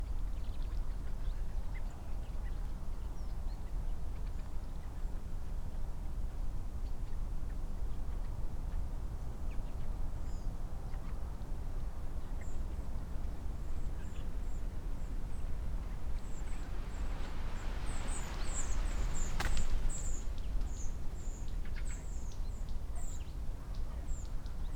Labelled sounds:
Redwing (Turdus iliacus)
- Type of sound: call, flight call
- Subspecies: iliacus
- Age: adult
- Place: Ryedale District, (near West Lutton), North Yorkshire, England, United Kingdom
- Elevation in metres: 90
- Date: 2019-12-01 09:03
- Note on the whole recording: Redwing call ... not filtered ... SASS ... background noise ... taken from extended recording ... mixed flock of redwing and fieldfare arrive ... and depart